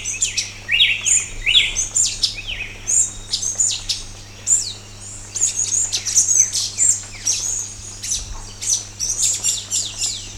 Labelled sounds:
Ochre-breasted Tanager (Chlorothraupis stolzmanni)
- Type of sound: song